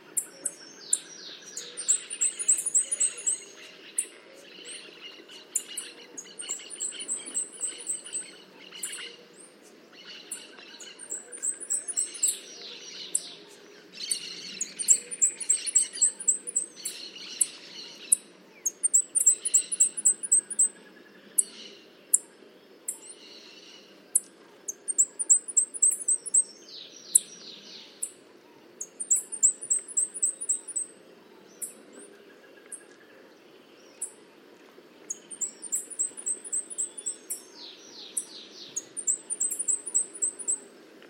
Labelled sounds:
Sao Francisco Sparrow (Arremon franciscanus)
- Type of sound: call, song
- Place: Caetité, state of Bahia, 5 Km south from Brejinho das Ametistas, Brazil
- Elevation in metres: 950
- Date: 2017-03-26 07:30